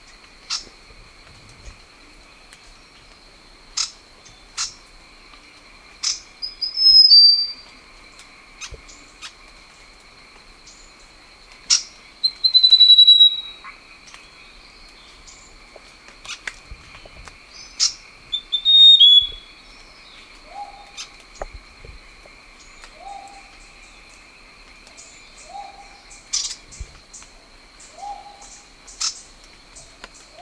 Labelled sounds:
Mountain Tailorbird (Phyllergates cucullatus)